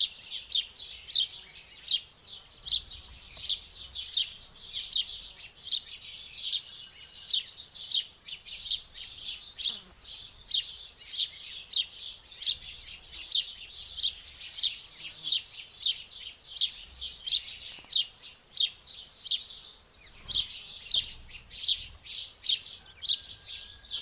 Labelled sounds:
House Sparrow (Passer domesticus)